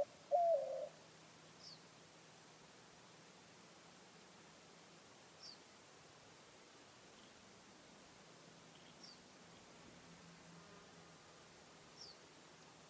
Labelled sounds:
White-winged Dove (Zenaida asiatica)
- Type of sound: song